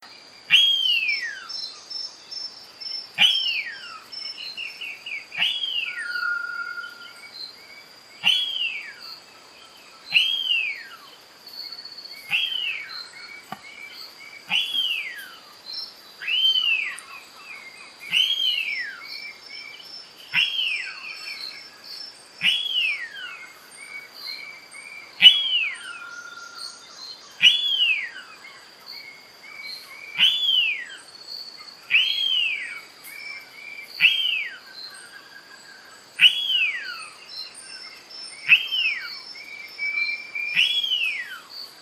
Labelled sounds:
Red-billed Curassow (Crax blumenbachii)
- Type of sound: song
- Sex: male
- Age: adult
- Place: Reserva Natural da Vale - Linhares, Espirito Santo, Brazil
- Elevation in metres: 70
- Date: 2019-10-19 5:20